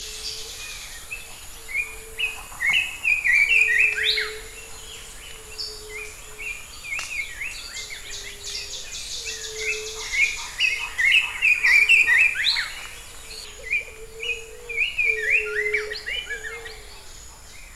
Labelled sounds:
Crimson-collared Grosbeak (Rhodothraupis celaeno)
- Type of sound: song
- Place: Rancho Cielito, Tamaulipas, Mexico
- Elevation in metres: 100
- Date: 2000-06-03 14:00
- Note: ID certainty 95%. (Archiv. tape 102 side B track 22 seq. A)